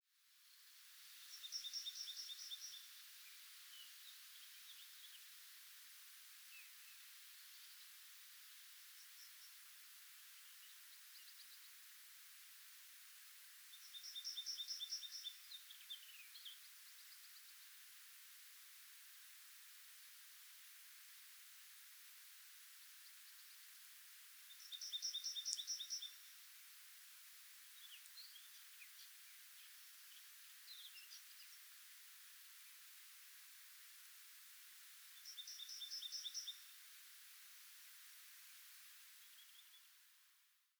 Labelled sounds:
White-capped Bunting (Emberiza stewarti)
- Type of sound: song
- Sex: male
- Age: adult
- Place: Chilishtak, Шурообод, Вилояти Хатлон, Tajikistan
- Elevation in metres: 1700
- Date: 2022-06-20 07:30